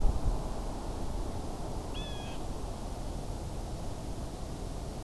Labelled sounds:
Blue Jay (Cyanocitta cristata)
- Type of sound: call
- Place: Cut Bank, Glacier County, Montana, United States
- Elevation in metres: 1100
- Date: 2016-11-20 13:01